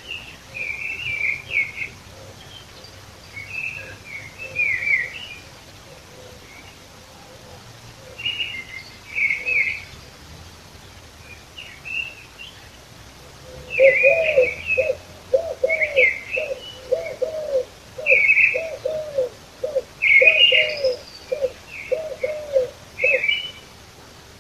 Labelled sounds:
Eurasian Collared Dove (Streptopelia decaocto)